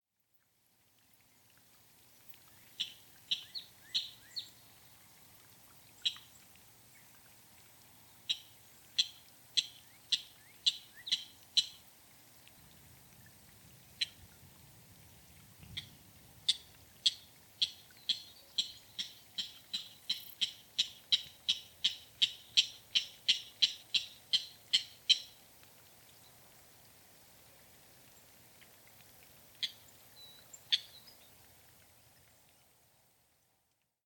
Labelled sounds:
Clapper Rail (Rallus crepitans)
- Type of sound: call
- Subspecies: crepitans
- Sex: male
- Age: adult
- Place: Skidaway Island, Chatham County, GA USA, United States
- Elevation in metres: 0
- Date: 2020-06-08 19:00
- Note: A series of individual 'keks' followed by a rapid series of the same sound. Often succeeded by' kek-kek-burr', but not on this file